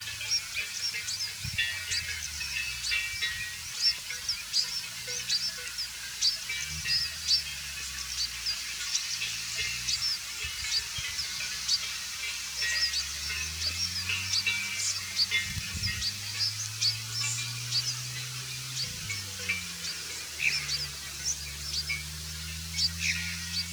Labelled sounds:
White-winged Snowfinch (Montifringilla nivalis)
- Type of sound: call
- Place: Barèges, Hautes-Pyrénées, Occitanie, France
- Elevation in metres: 2100
- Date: 2020-07-24 13:23